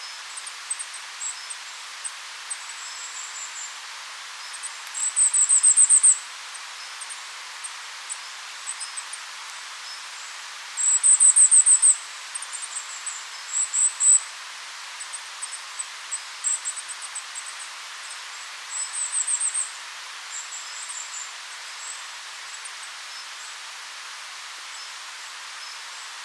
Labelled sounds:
Goldcrest (Regulus regulus)
- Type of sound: call